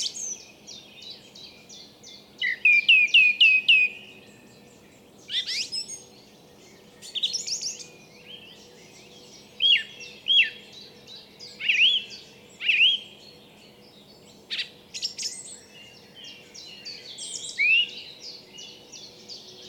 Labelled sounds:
Song Thrush (Turdus philomelos)
- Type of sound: song